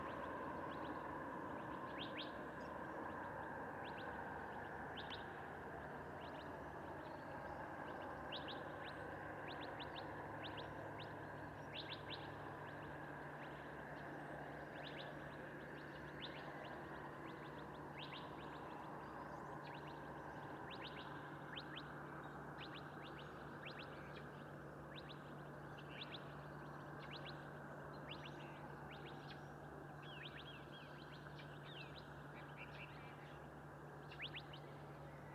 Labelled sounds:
Curve-billed Thrasher (Toxostoma curvirostre)
- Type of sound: call
- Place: Sunsites, Cochise County, Arizona, United States
- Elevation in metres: 1300
- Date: 2023-10-11 05:46